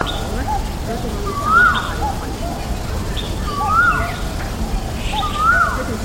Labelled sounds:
Common Cuckoo (Cuculus canorus)
- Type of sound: song
- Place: Hong Kong, China
- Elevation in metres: 200
- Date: 2020-05-23 09:00